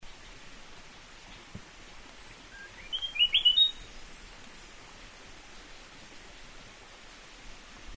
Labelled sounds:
Munchique Wood Wren (Henicorhina negreti)
- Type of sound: song
- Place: La Eme, Urrao, Antioquia, Colombia
- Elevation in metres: 2680
- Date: 2013-02-04 09:30